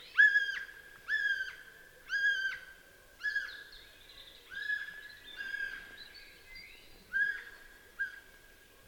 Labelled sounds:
Northern Goshawk (Accipiter gentilis)
- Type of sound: flight call
- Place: Mons, Hainaut, Wallonie, Belgium
- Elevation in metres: 60
- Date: 2020-06-03 21:45
- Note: Low level flight behind trees at roughly 100meters from me.HP Filter 500Hz, -6dB. Telinga Pro 5 + Mixpre 3